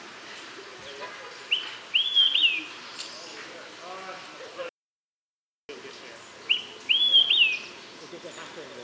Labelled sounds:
Olive-sided Flycatcher (Contopus cooperi)
- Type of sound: song
- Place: Cypress Mountain, Canada
- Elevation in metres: 900
- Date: 2019-07-20 08:30